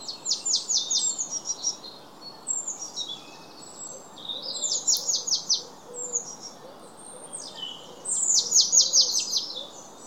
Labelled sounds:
Marsh Tit (Poecile palustris)
- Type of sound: song
- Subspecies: palustris
- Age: adult
- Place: Düsseldorf, Düsseldorf, North Rhine-Westphalia, Germany
- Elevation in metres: 60
- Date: 2022-04-30 09:45